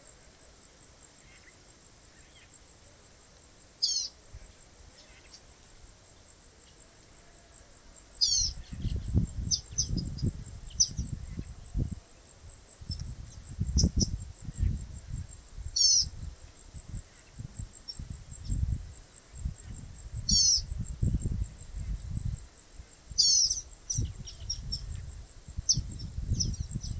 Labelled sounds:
Black-rumped Waxbill (Estrilda troglodytes)